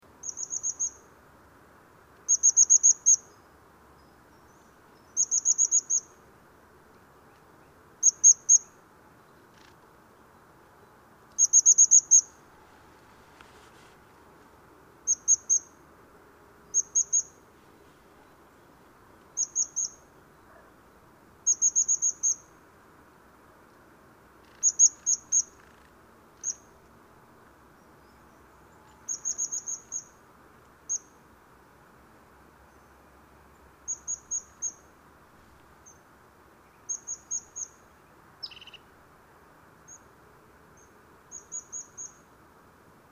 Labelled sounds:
European Crested Tit (Lophophanes cristatus)
- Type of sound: call
- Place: Coll del Bruc, Anoia, Catalunya, Spain
- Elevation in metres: 650
- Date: 2016-01-22 10:40